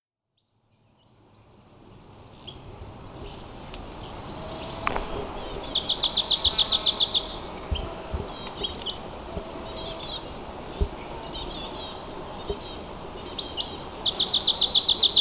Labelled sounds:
Cirl Bunting (Emberiza cirlus)
- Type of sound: song
- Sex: male
- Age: adult
- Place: Sila National Park (near Longobucco), Provincia di Cosenza, Calabria, Italy
- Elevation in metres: 1200
- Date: 2021-07-28 17:42